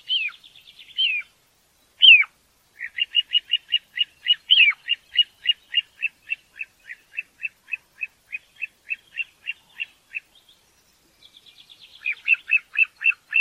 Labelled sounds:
Little Ringed Plover (Charadrius dubius)